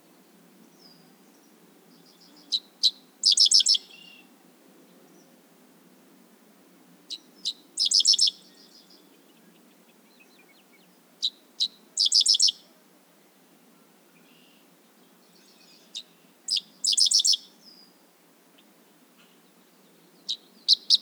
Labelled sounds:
Dickcissel (Spiza americana)
- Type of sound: song